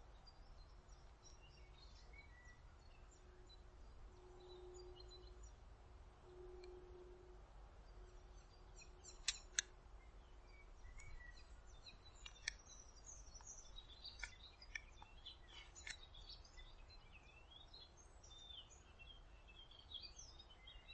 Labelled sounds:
Icterine Warbler (Hippolais icterina)
- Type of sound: song